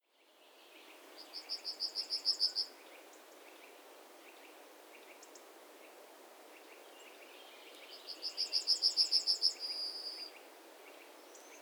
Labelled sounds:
Yellowhammer (Emberiza citrinella)
- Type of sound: song
- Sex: male
- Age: adult
- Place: ROD Browarnik (near Tychy), Tychy, śląskie, Poland
- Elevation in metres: 260
- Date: 2020-05-22 19:00